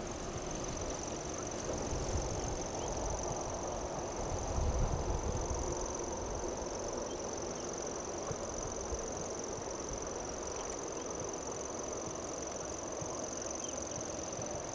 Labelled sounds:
Common Grasshopper Warbler (Locustella naevia)
- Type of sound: song